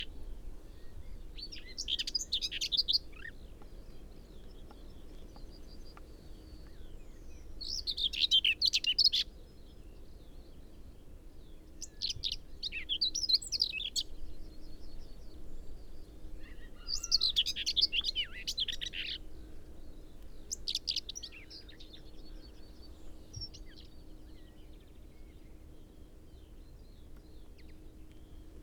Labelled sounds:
Common Whitethroat (Curruca communis)
- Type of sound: song
- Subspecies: communis
- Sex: male
- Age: adult
- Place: Ryedale District, (near West Heslerton), North Yorkshire, England, United Kingdom
- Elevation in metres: 170
- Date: 2020-06-23 07:25